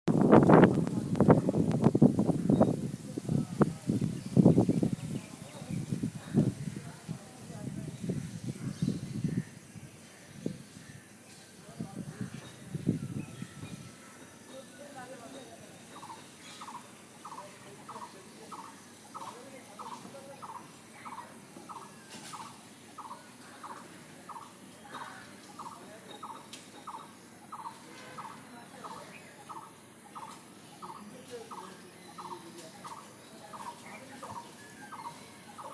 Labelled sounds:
Blue-throated Barbet (Psilopogon asiaticus)
- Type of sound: call
- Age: adult
- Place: Raipur Road, Kolkata, West Bengal- 700047, India
- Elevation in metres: 10
- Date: 2020-06-24 07:30